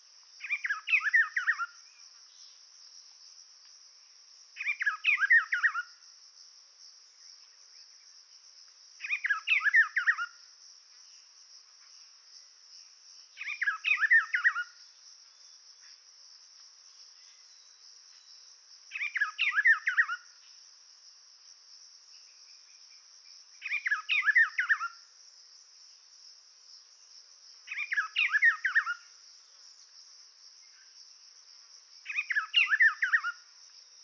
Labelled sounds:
Rufous-browed Peppershrike (Cyclarhis gujanensis)
- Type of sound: song